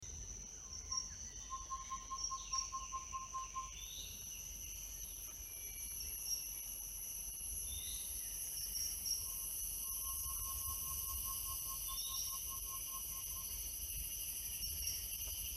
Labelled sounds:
Black-throated Babbler (Stachyris nigricollis)
- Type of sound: song
- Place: Taman Negara national park, Malaysia
- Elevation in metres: 110
- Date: 2018-08-04 06:48